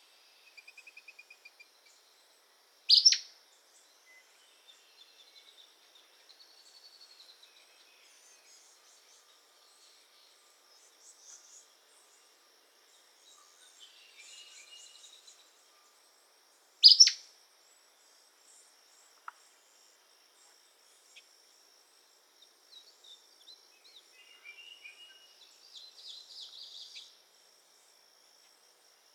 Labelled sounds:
Acadian Flycatcher (Empidonax virescens)
- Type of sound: call